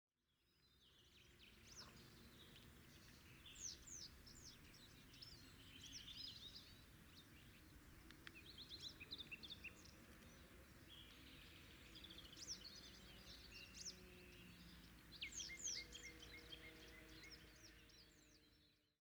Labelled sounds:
Western Yellow Wagtail (Motacilla flava)
- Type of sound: call, flight call
- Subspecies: flava
- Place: Vallès Oriental (near Lliçà d'Amunt), Barcelona, Catalunya, Spain
- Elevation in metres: 110
- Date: 2022-04-14 10:00